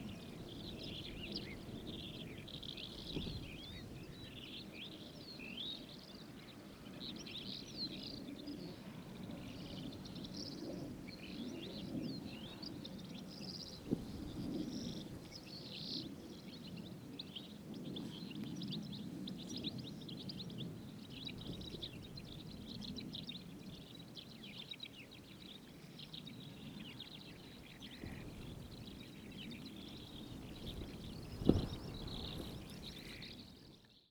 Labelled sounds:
Calandra Lark (Melanocorypha calandra)
- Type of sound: song